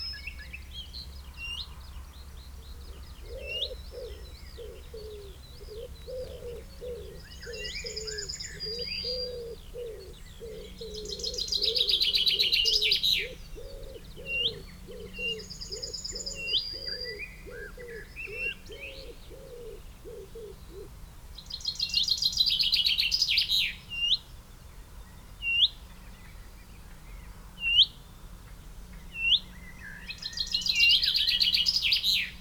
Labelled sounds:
Willow Warbler (Phylloscopus trochilus)
- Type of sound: call
- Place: Ryedale District (near West Lutton), North Yorkshire, England, United Kingdom
- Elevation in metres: 100
- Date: 2016-06-21 07:03